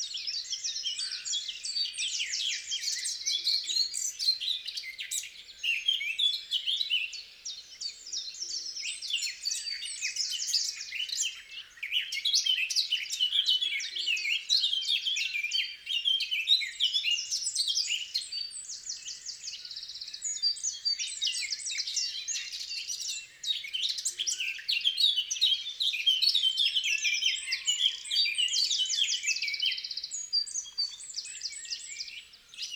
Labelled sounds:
Eurasian Blackcap (Sylvia atricapilla)
- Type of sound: song